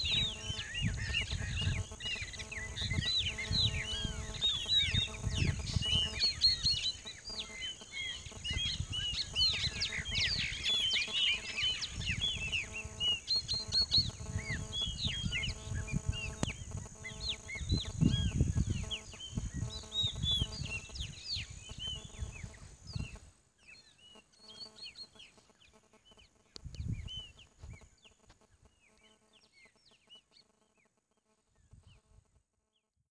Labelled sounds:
Chopi Blackbird (Gnorimopsar chopi)
- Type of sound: song